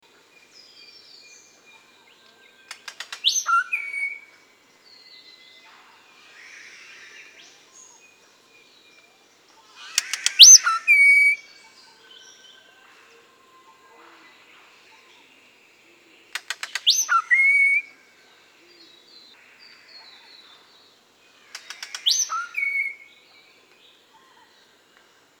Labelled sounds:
Bower's Shrikethrush (Colluricincla boweri)
- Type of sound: song
- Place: Lake Eacham, Atherton Tableland Qld, Australia
- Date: 2011-12-25 06:01